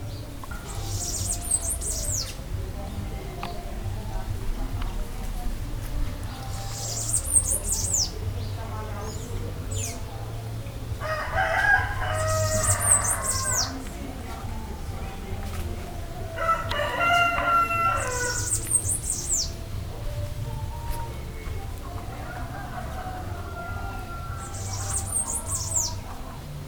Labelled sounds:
Bananaquit (Coereba flaveola)
- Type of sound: song
- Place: Ananás, Tocantins, Brazil
- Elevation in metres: 200
- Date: 2023-07-10 11:30